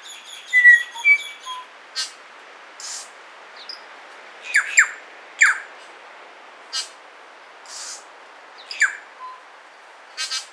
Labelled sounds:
New Zealand Bellbird (Anthornis melanura)